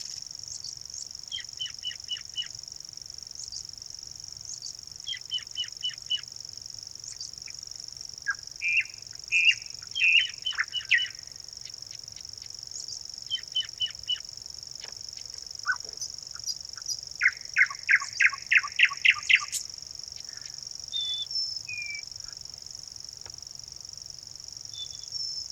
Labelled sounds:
Thrush Nightingale (Luscinia luscinia)
- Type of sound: song